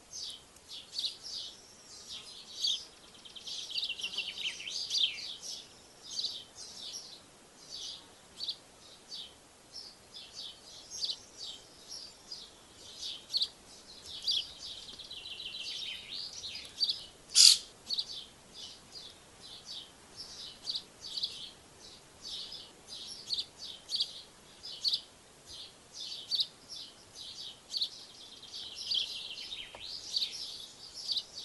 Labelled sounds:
House Sparrow (Passer domesticus)